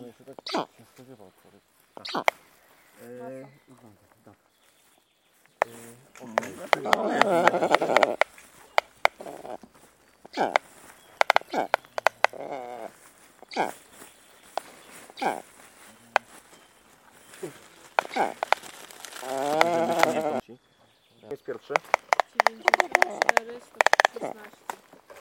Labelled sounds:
Black Stork (Ciconia nigra)
- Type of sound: alarm call